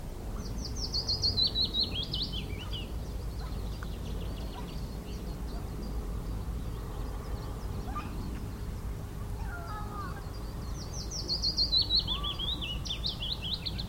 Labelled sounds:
Willow Warbler (Phylloscopus trochilus)
- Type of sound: song
- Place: Labergement-Sainte-Marie, Doubs, Bourgogne Franche-Comté, France
- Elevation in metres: 850
- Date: 2017-06-02 11:00
- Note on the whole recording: Small bird warbler like. Upperparts light brown, underparts light buffy, legs yellowish with pink wash, whitish superciliary and dark eyeline. Singing high in broadleaves trees and bushesnear Lake Remorey (France) , moving nervously as play back (with its own voice) were played. Size about 12.5 to 13 cm. More than one bird of the same species in the area. Thanks for you help